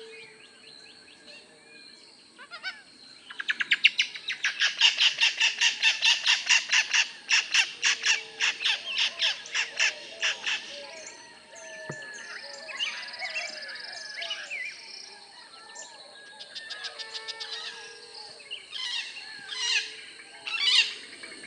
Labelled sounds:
White-fronted Amazon (Amazona albifrons)
- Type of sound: call
- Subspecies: saltuensis
- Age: adult
- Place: Las Cabras, Álamos, Sonora, Mexico
- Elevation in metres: 300
- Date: 2019-07-24 06:14
- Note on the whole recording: mix of quiet, perched calls and loud takeoff calls; several intervals shortened